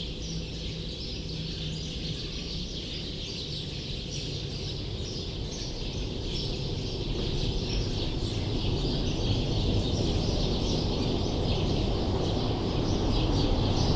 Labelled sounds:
House Sparrow (Passer domesticus)
- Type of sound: song